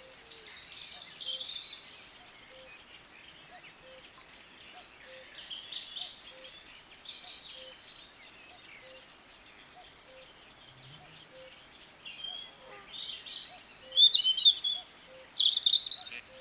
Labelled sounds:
European Robin (Erithacus rubecula)
- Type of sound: song